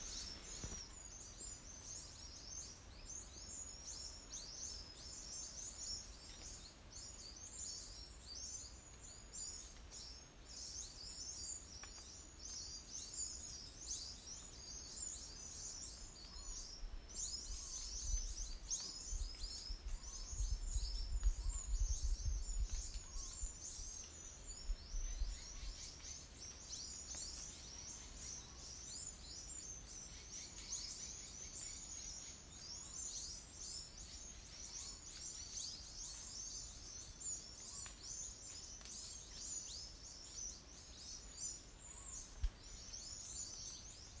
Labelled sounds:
Thick-billed Flowerpecker (Dicaeum agile)
- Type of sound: call
- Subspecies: obsoletum
- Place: oelnasi Timor, Indonesia
- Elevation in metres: 500
- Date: 2019-08-30 07:30
- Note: Birds are actively feeding in flock